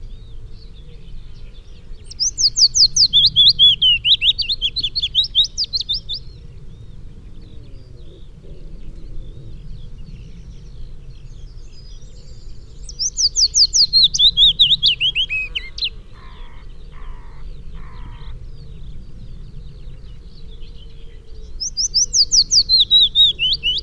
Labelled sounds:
Willow Warbler (Phylloscopus trochilus)
- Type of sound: song
- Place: Ryedale District (near Helperthorpe), North Yorkshire, England, United Kingdom
- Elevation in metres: 80
- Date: 2009-07-05 07:03